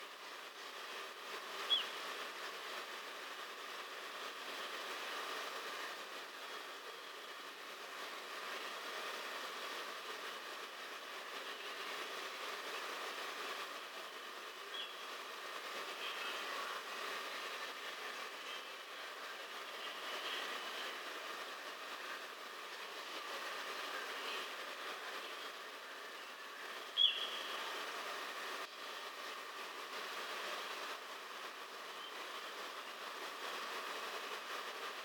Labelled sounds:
Little Ringed Plover (Charadrius dubius)
- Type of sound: nocturnal flight call
- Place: Plaça Vila VNG - Catalunya, Spain
- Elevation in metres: 20
- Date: 2021-06-16 01:25
- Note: NocMig in the catalan coast